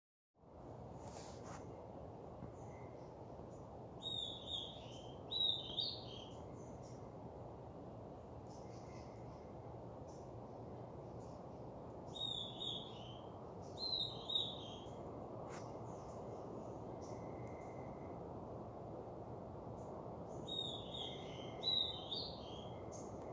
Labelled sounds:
Southern Antpipit (Corythopis delalandi)
- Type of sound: song
- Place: Parque Nacional Iguazú, Misiones, Argentina
- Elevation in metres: 190